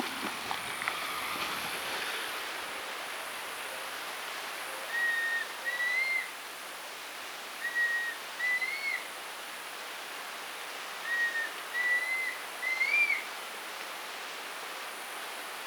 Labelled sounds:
Cinnamon Attila (Attila cinnamomeus)
- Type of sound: song